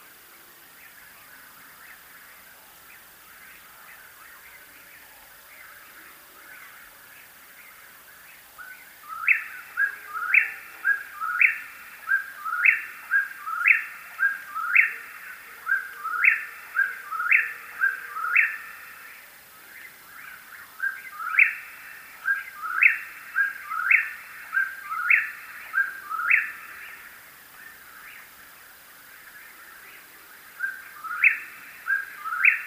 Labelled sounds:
Eastern Whip-poor-will (Antrostomus vociferus)